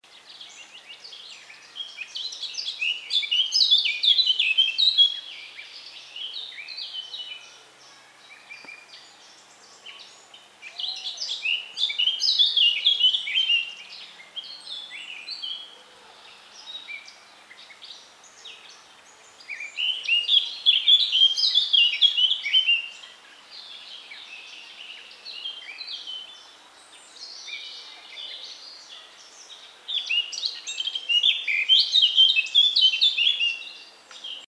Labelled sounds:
Eurasian Blackcap (Sylvia atricapilla)
- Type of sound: song
- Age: adult
- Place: Schlosspark Sacrow, Germany
- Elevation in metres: 30
- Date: 2021-06-16 17:10